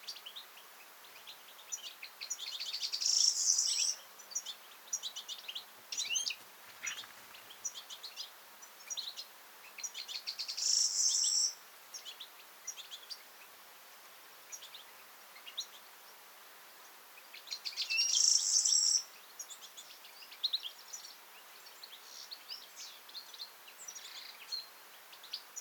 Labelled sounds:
European Goldfinch (Carduelis carduelis)